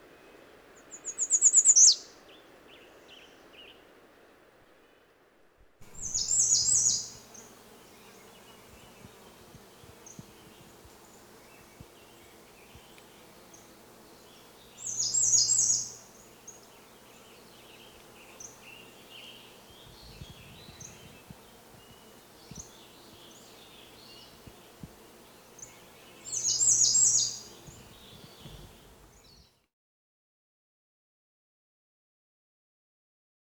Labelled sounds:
American Redstart (Setophaga ruticilla)
- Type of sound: song